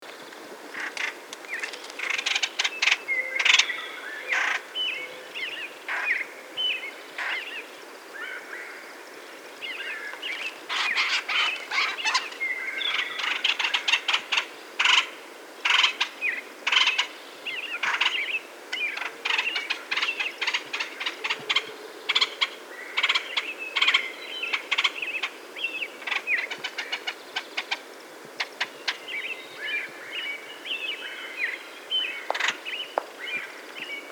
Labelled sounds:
Red-headed Woodpecker (Melanerpes erythrocephalus)
- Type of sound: call
- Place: Four Mile Draw Rd, Custer State Park, South Dakota, United States
- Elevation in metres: 1400
- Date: 2015-06-26 06:12
- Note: Agonistic calls from a red-headed woodpecker as it was being chased away from a tree trunk by a Lewis's Woodpecker. I think all of these calls are from the red-headed woodpecker, but I can't be sure whether some aren't from the Lewis's. This area appears to have suffered a fire in recent years since all the trees in this area were dead trunks. As a result, this area held a large number of woodpeckers, including hairy, lewis's, red-headed, and northern flicker